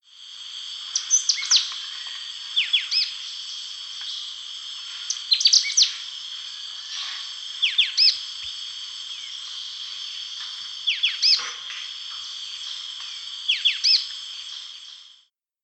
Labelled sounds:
White-lored Euphonia (Euphonia chrysopasta)
- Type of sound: song
- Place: BDFFP, Amazonas state, Brazil
- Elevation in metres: 110